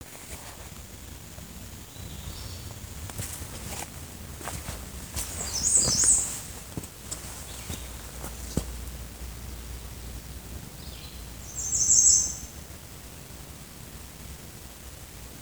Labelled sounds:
American Redstart (Setophaga ruticilla)
- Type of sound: song
- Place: Virginia (near Massanutten), Rockingham County, Virginia, United States
- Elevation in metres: 750
- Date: 2017-05-29 07:36
- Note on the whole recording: Short sequence of 2-5 notes increasing in loudness, every 5-7 seconds. Each song somewhat different